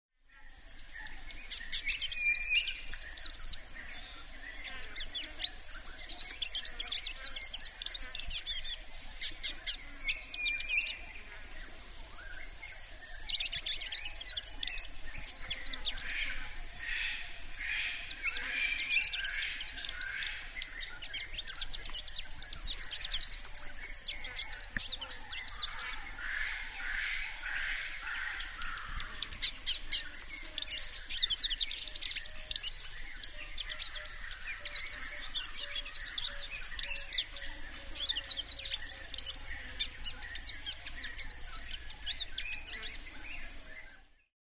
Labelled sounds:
Beautiful Sunbird (Cinnyris pulchellus)
- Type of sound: song
- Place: Mole National Park, Ghana
- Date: 2022-03-17 09:00